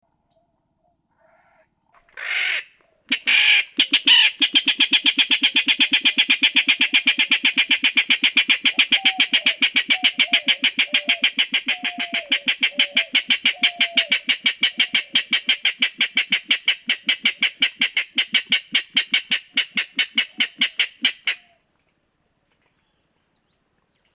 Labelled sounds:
Mangrove Rail (Rallus longirostris)
- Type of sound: song
- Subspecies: berryorum
- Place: Chomes, Puntarenas, Costa Rica
- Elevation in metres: 0
- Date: 2014-03-01 08:00
- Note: response to playback; song from a pair of birds at the edge of a tall, extensive patch of mangrove forest